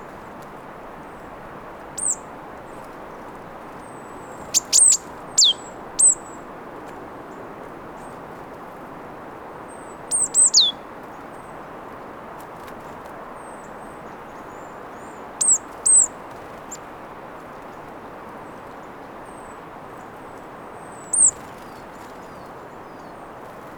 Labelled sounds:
Marsh Tit (Poecile palustris)
- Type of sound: call